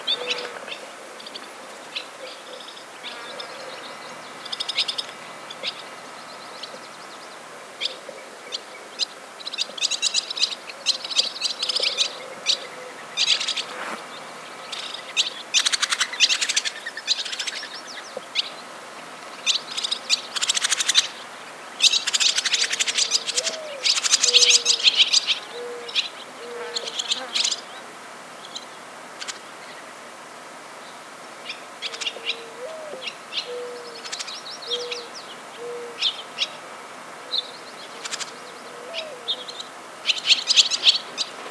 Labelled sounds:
Barn Swallow (Hirundo rustica)
- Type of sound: begging call, call, flight call
- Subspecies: erythrogaster
- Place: Buenos Aires NWR HQ, Pima County, Arizona, United States
- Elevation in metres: 1100
- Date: 2015-05-29 17:45
- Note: Group of six individuals breeding around the visitor center with planted pines and grassy area. No active nests but nest building observed. Some individuals were flying around calling (loudest calls) while others were perched on buildings, towards the end of the recording all landed and sat in the shade of a pine tree. Same group as XC253981. High pass filter ran and amplified